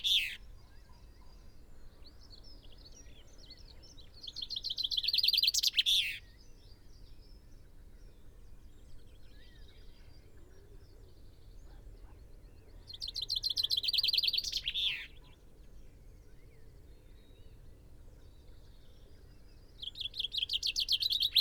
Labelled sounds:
Common Chaffinch (Fringilla coelebs)
- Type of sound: song